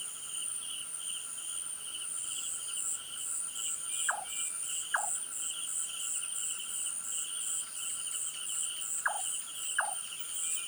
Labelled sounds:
Large-tailed Nightjar (Caprimulgus macrurus)
- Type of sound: song